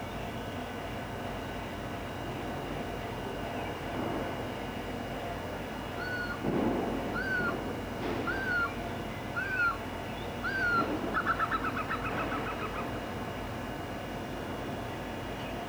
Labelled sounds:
Great Spotted Cuckoo (Clamator glandarius)
- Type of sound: nocturnal flight call
- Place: Plaça Vila VNG - Catalunya, Spain
- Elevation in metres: 20
- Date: 2023-04-30 05:32